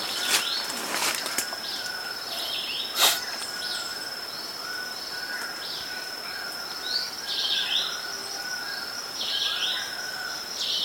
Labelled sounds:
Rufous-naped Greenlet (Pachysylvia semibrunnea)
- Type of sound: song